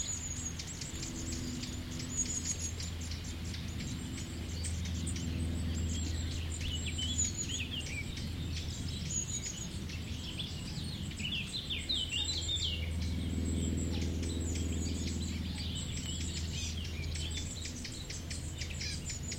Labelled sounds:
Long-tailed Tit (Aegithalos caudatus)